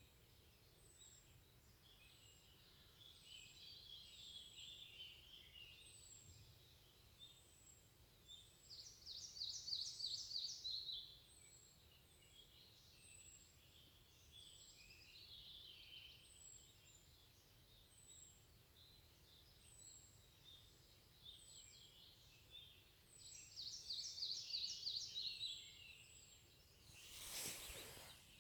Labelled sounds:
Red-breasted Flycatcher (Ficedula parva)
- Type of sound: song